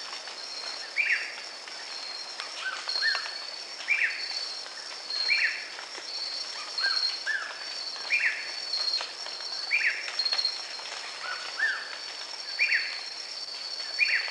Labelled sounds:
Greyish Mourner (Rhytipterna simplex)
- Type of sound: dawn song